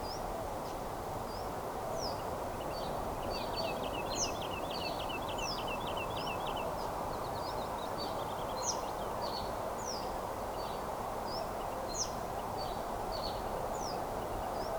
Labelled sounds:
Common Reed Bunting (Emberiza schoeniclus)
- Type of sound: song